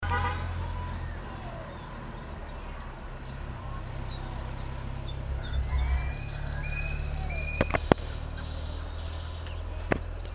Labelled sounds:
Bronzed Cowbird (Molothrus aeneus)
- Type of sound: call
- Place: Laguna Villa Royal, Caserío La Paz, Honduras
- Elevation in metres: 1000
- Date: 2016-01-09 07:00